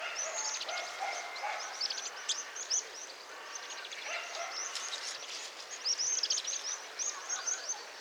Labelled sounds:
Water Pipit (Anthus spinoletta)
- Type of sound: alarm call, call
- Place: Gif-sur-Yvette, Essonne, Île-de-France, France
- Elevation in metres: 60
- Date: 2020-12-06 17:00